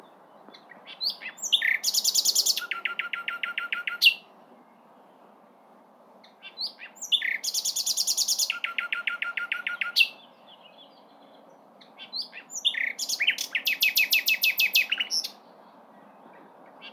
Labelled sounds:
Common Nightingale (Luscinia megarhynchos)